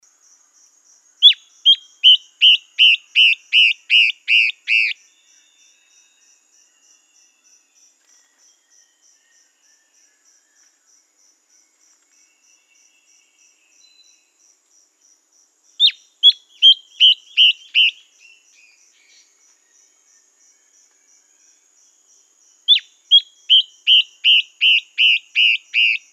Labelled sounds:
Yellow-browed Antbird (Hypocnemis hypoxantha)
- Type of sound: song
- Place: Allpahuayo-Mishana Reserve, Loreto, Peru
- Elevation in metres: 150
- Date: 2009-12-28 07:30